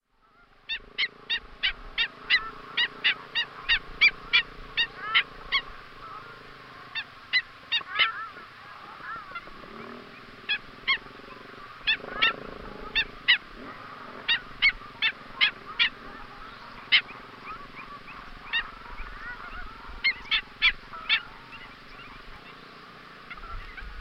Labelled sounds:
Black-winged Stilt (Himantopus himantopus)
- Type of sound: call
- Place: Lac Dayet Srij, Merzouga, Morocco
- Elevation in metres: 700
- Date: 2013-03-18 11:30